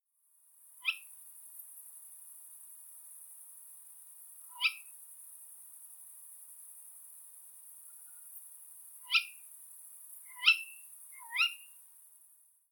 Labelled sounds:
Tawny Owl (Strix aluco)
- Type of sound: call
- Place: Lurcy-Lévis, Allier, Auvergne, France
- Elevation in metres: 240
- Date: 2015-07-15 22:58